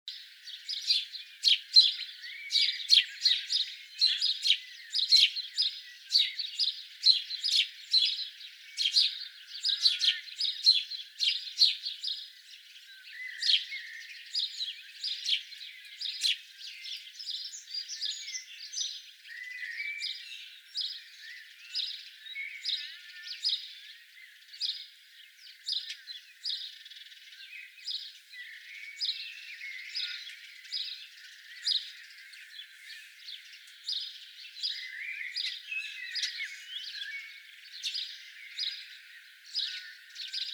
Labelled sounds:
Eurasian Tree Sparrow (Passer montanus)
- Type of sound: call
- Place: Gedser, Danmarksgade, Denmark
- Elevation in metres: 8
- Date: 2017-05-10 19:26
- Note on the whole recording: Filtering option 'high pass' used in Audacity. In addition, a volume increase applied